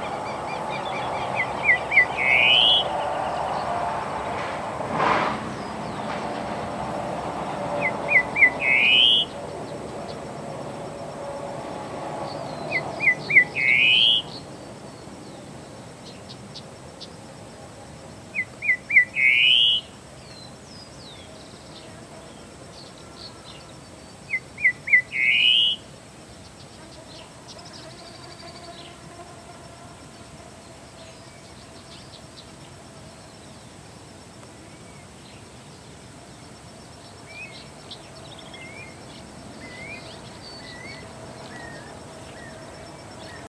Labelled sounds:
Blue-grey Saltator (Saltator coerulescens)
- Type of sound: song